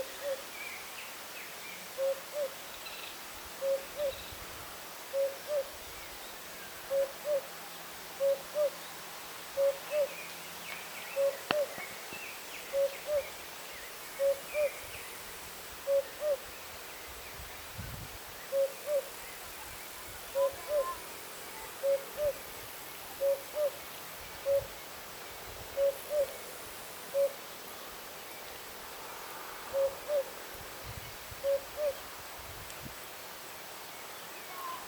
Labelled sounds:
African Cuckoo (Cuculus gularis)
- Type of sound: song